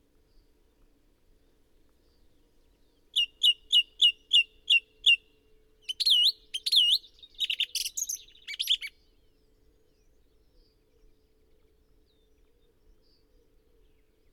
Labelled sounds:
Song Thrush (Turdus philomelos)
- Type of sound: song
- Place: Ryedale District (near Helperthorpe), North Yorkshire, England, United Kingdom
- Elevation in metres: 80
- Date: 2017-06-09 05:33